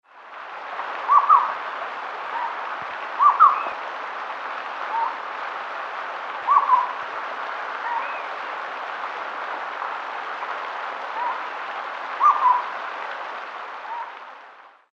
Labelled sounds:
Chucao Tapaculo (Scelorchilus rubecula)
- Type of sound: call
- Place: Hotel Robledal, Termas de Chillan, VIII Region, Chile
- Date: 2003-02-21